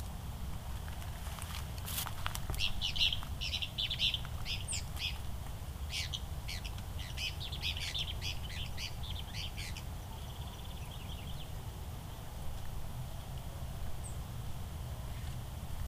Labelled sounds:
Plain-crested Elaenia (Elaenia cristata)
- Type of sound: song